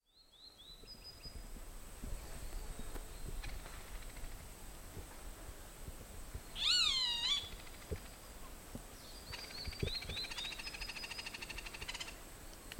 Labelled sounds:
Roadside Hawk (Rupornis magnirostris)
- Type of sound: call
- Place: La Ensenada, Costa Rica
- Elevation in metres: 10
- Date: 2015-07-18 15:30
- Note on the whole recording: Juvenile calling from exposed tree on edge of dry forest / fields, with another juv calling further back. Both birds present next day as well